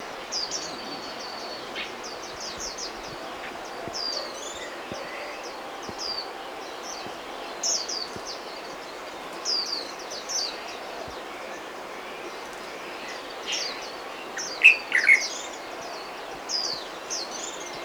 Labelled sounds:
Swinhoe's White-eye (Zosterops simplex)
- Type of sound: call
- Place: Qingchuigo Creek Reiver Fish Reserve, Lugu Township, Nantou County, Taiwan Province, Taiwan
- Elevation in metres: 240
- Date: 2018-03-17 07:21